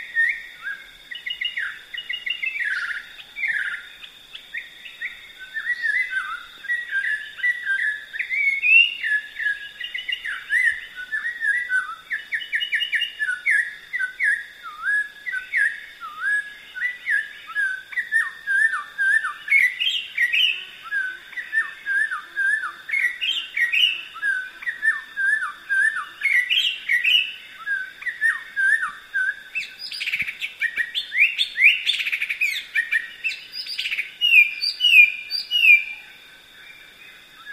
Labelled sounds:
Snowy-crowned Robin-Chat (Cossypha niveicapilla)
- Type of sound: song